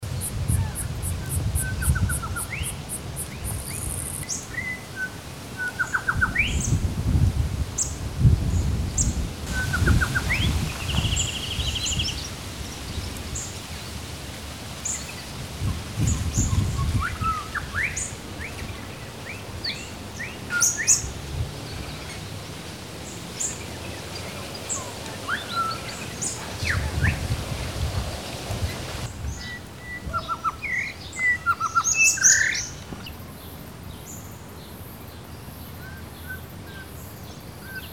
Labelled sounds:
Grey Shrikethrush (Colluricincla harmonica)
- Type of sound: song
- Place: Athelstone, Australia
- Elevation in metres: 160
- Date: 2012-11-25 13:30
- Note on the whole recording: This recording was made over a period of 10 minutes, and was edited to remove extraneous noise, including wind and some other bird calls. There was more than one bird in the area, and this bird was moving around a lot between trees. The site was subject to a controlled burn (2 weeks prior), that took out most of the grass and understory. Some trees were scorched